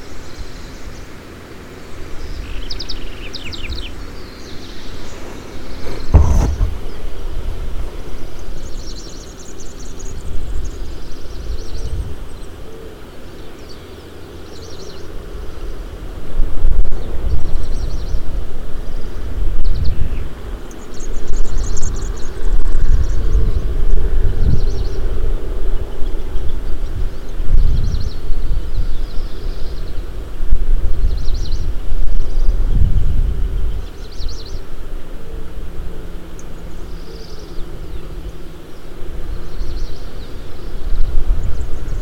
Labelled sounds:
Greater Yellow Finch (Sicalis auriventris)
- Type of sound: song